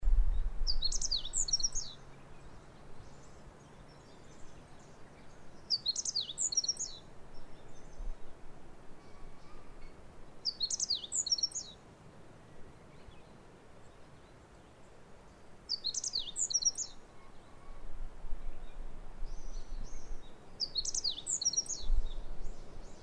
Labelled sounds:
Meadow Bunting (Emberiza cioides)
- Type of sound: song
- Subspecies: ciopsis
- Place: Yakushima-chō, Kagoshima-ken, Japan
- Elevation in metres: 70
- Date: 2015-03-24 05:25